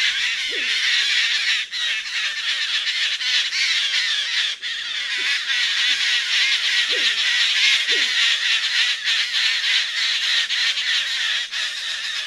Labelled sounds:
San Blas Jay (Cyanocorax sanblasianus)
- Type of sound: call